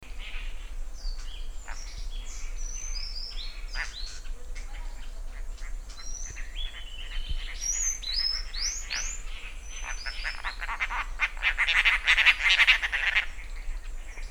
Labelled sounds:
Broad-billed Roller (Eurystomus glaucurus)
- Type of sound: song
- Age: adult
- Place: Ampijoroa Station, Ankarafonsika NP, Mahajanga Prov., Madagascar
- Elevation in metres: 70
- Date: 2020-12-20 12:30